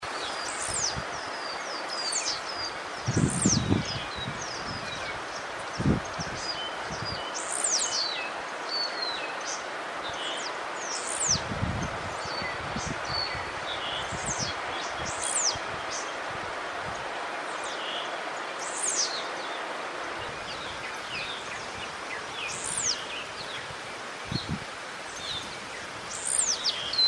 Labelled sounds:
Blue-black Grassquit (Volatinia jacarina)
- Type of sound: song
- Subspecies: peruviensis
- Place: Carretera Limón - La Victoria, Macará, Loja, Ecuador
- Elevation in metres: 600
- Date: 2011-11-18 12:30
- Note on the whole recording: Recorded near of a rice field